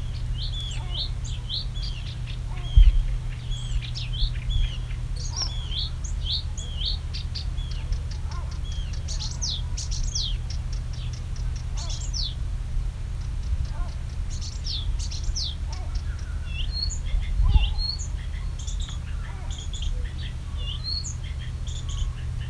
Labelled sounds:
Blyth's Reed Warbler (Acrocephalus dumetorum)
- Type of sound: song